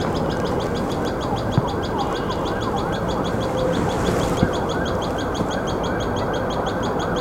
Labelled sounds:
White-throated Tyrannulet (Mecocerculus leucophrys)
- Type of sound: song
- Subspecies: setophagoides
- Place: Humedal de Cordoba, sector II, Bogotá, Colombia
- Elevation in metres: 2500
- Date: 2018-08-13 08:14